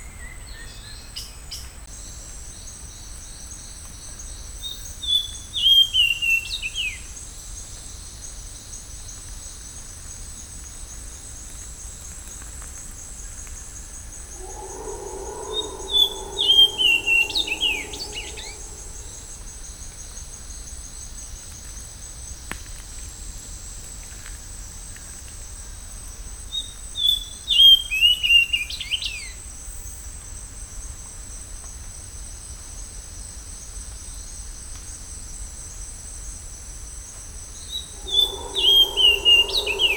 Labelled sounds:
Blue-black Grosbeak (Cyanoloxia cyanoides)